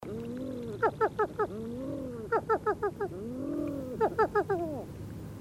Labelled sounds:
Giant Coot (Fulica gigantea)
- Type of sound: call
- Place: Lago Chungara, PN Lauca, XV Region, Chile
- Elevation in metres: 4600
- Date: 2015-04-29 10:00